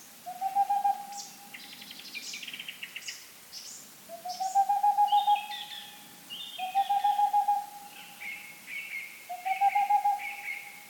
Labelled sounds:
Boreal Owl (Aegolius funereus)
- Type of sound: song